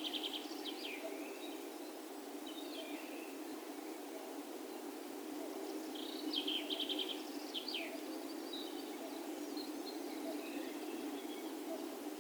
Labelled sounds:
European Robin (Erithacus rubecula)
- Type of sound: song